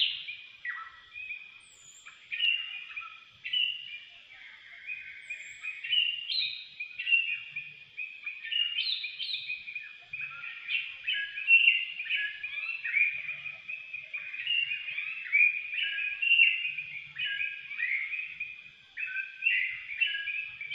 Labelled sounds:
Rüppell's Robin-Chat (Cossypha semirufa)